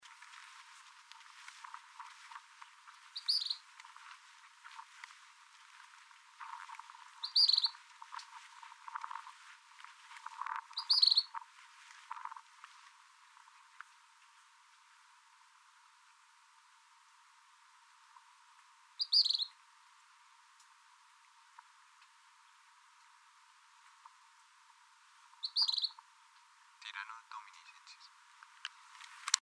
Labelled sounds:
Grey Kingbird (Tyrannus dominicensis)
- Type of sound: song
- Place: Manglares - Faro Punta Gallina - Uribia, La Guajira, Colombia
- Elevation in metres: 0
- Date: 2021-12-21 05:30